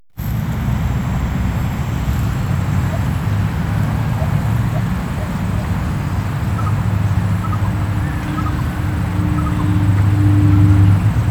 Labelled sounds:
Lesser Coucal (Centropus bengalensis)
- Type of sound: begging call, call
- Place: San Pedro, Laguna, Calabarzon, Philippines
- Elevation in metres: 30
- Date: 2017-07-23 17:06
- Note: during the rainy season this area becomes thick with tall grass. a few days back I saw two (2) white-browed crake about to cross the road but returned to the grasses when they saw the vehicle coming. i went to the location today hoping to see the crakes again and photograph them but i did not see them. instead i heard this sound and recorded it using my smart phone photo of location: